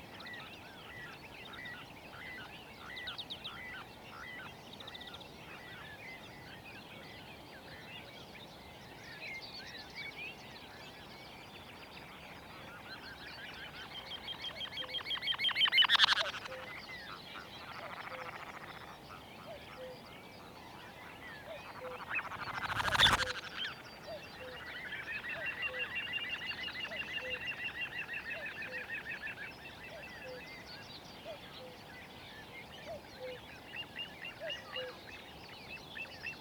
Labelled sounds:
Little Ringed Plover (Charadrius dubius)